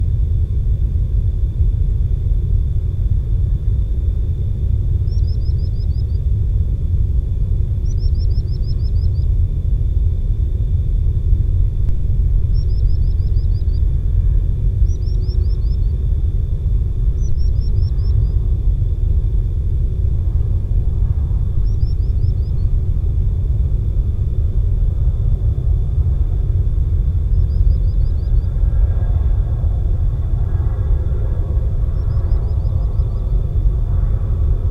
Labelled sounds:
Common Sandpiper (Actitis hypoleucos)
- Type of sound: nocturnal flight call
- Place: Devesa de L'Albufera, Valencia, Spain
- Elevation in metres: 0
- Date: 2022-07-25 04:30